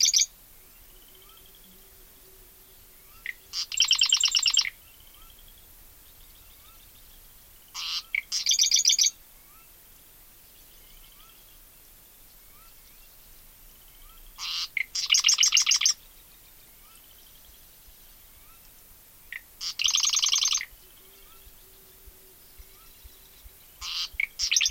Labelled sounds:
Marsh Wren (Cistothorus palustris)
- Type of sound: song